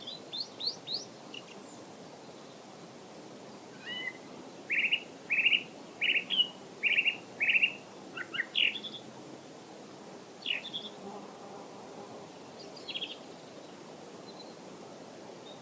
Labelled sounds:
Song Thrush (Turdus philomelos)
- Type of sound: song